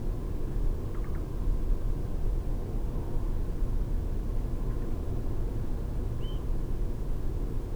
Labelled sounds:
Black-billed Cuckoo (Coccyzus erythropthalmus)
- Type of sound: nocturnal flight call
- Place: Elkins Park, PA, United States
- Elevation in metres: 60
- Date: 2014-05-21 02:22